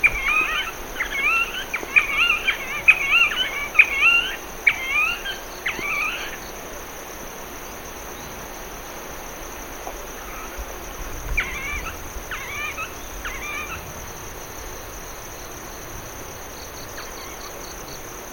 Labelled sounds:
Cinnamon-banded Kingfisher (Todiramphus australasia)